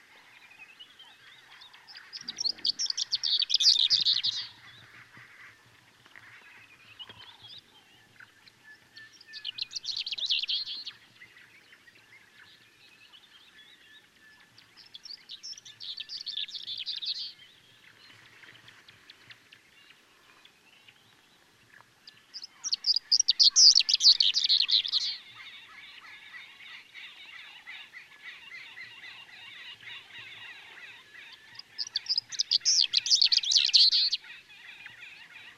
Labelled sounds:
Fawn-colored Lark (Calendulauda africanoides)
- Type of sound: song